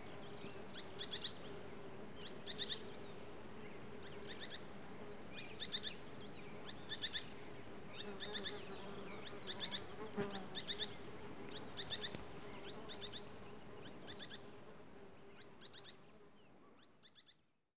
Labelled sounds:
Spix's Spinetail (Synallaxis spixi)
- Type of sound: song